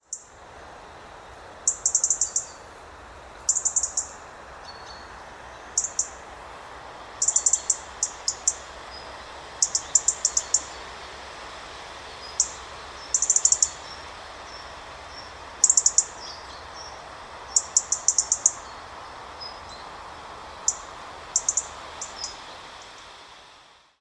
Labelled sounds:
European Robin (Erithacus rubecula)
- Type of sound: call
- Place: Dommeilplantsoen, near Genneper Parken, Eindhoven, Noord-Brabant, Netherlands
- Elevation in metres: 20
- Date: 2020-07-02 10:14
- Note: Wind